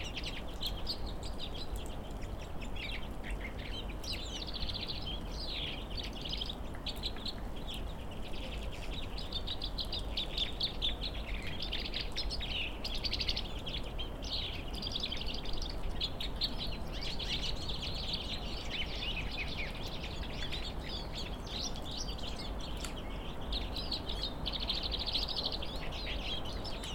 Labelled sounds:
Two-barred Crossbill (Loxia leucoptera)
- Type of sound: song